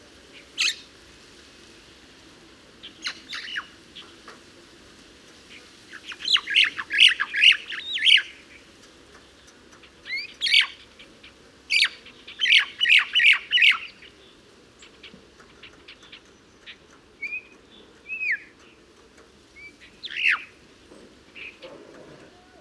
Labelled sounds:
Crested Myna (Acridotheres cristatellus)
- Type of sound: call
- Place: Dongyin Vegetable garden, Taiwan
- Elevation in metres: 20
- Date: 2021-04-16 11:00